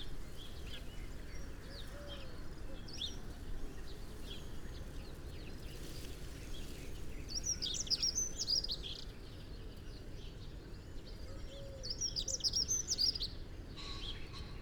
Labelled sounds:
Eurasian Tree Sparrow (Passer montanus)
- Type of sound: call